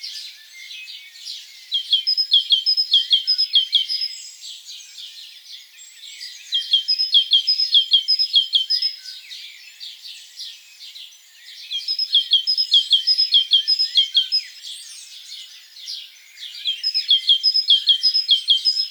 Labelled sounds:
Great Tit (Parus major)
- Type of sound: song